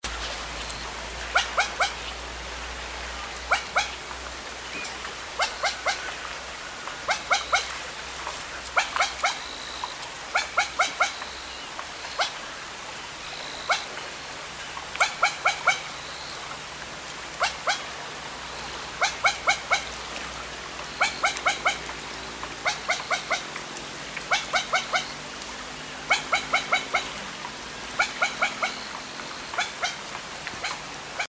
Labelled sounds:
Black-throated Huet-huet (Pteroptochos tarnii)
- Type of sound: alarm call, call
- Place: Los Lagos, Neuquén, Argentina
- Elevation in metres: 850
- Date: 2019-01-13 21:00